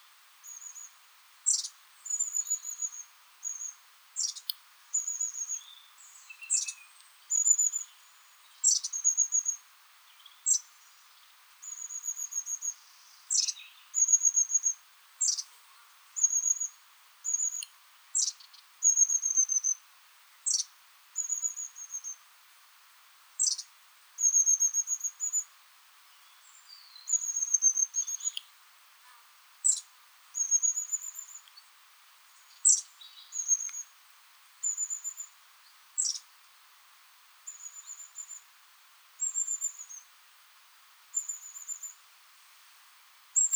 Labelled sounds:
Long-tailed Tit (Aegithalos caudatus)